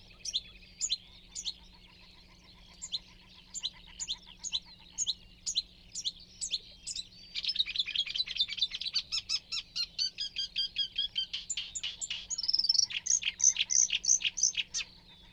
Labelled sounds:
Marsh Warbler (Acrocephalus palustris)
- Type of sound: song